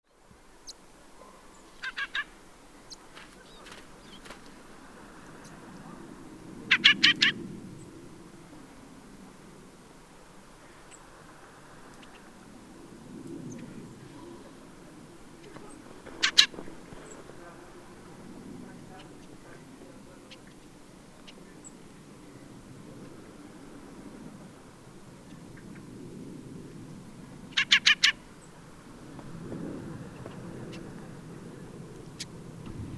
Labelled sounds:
Fieldfare (Turdus pilaris)
- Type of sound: call
- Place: Middle Vistula, Łomianki, Warsaw, Poland
- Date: 2010-01-31 14:00
- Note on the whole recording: Sitting and taking of bird